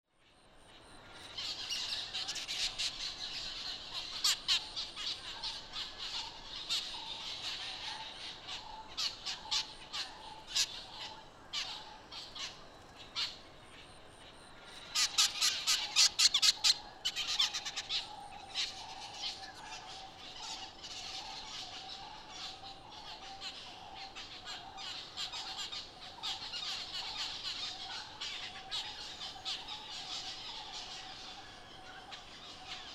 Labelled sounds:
Jungle Babbler (Argya striata)
- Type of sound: call
- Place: Wildlife Institute of India Campus--Nature Trail, Uttarakhand, India
- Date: 2019-04-12 8:06